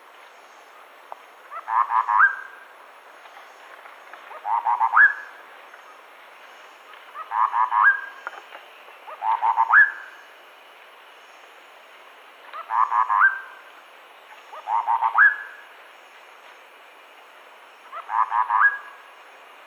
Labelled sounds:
White-browed Scimitar Babbler (Pomatorhinus schisticeps)